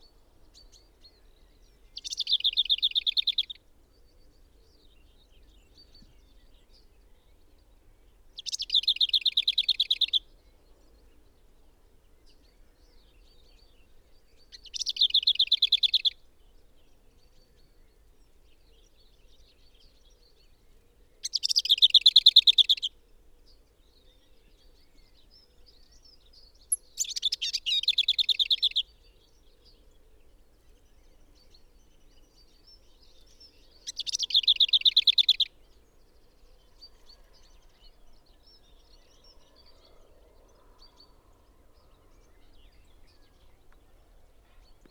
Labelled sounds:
Lesser Whitethroat (Curruca curruca)
- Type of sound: song